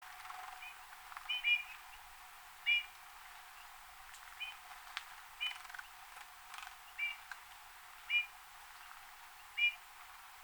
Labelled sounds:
Eurasian Bullfinch (Pyrrhula pyrrhula)
- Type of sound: call
- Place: Gmina Szreńsk (near Krępa), Mława County, Masovian Voivodeship, Poland
- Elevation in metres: 130
- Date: 2013-11-22 11:30
- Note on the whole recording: Habitat: edge of the forest - thickets of nettles